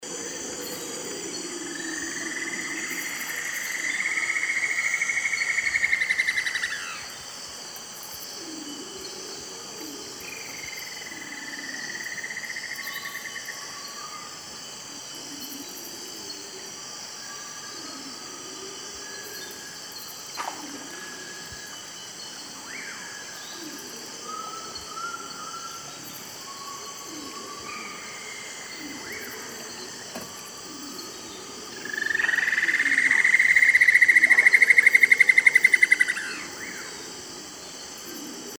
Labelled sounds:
Cinnamon-throated Woodcreeper (Dendrexetastes rufigula)
- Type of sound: song
- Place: Rio Teuini, Serginal Tupy, Pauini, Amazonas, Brazil
- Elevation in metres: 100
- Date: 2013-05-11 06:30
- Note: No Rio Teuini (afluente da margem esquerda do Rio Purus), sul do Amazonas. Durante expedição de avaliação para ampliação da Floresta Nacional do Purus